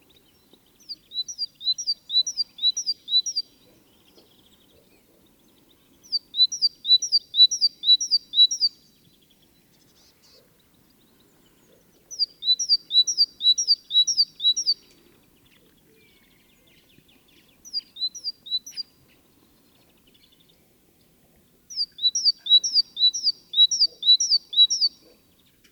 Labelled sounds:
Great Tit (Parus major)
- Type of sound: song